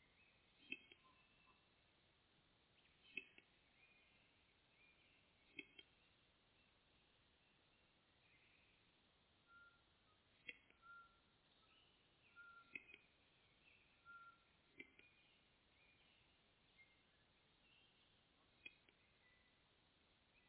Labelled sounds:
Western Capercaillie (Tetrao urogallus)
- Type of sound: song